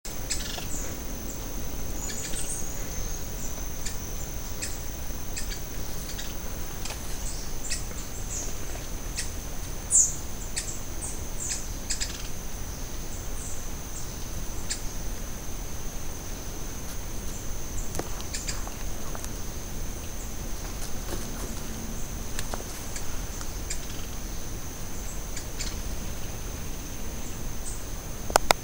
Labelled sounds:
Yellow-vented Woodpecker (Veniliornis dignus)
- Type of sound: flight call?
- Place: Gralarias Reserve at Northwest Ecuador, Ecuador
- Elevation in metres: 1735
- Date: 2006-10-10 11:45